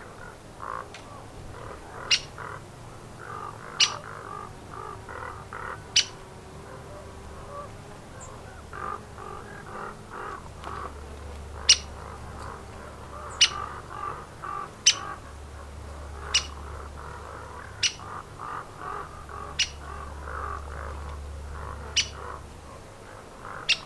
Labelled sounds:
Ladder-backed Woodpecker (Dryobates scalaris)
- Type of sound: call, drumming
- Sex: female
- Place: 117th East, Ave. I, Lancaster, Los Angeles County, California, United States
- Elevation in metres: 750
- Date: 2018-10-28 13:50
- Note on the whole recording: Calls and tapping by an adult female in a line of cottonwood trees. Equipment: Sony PCM-M10 recorder and a Sennheiser ME67 microphone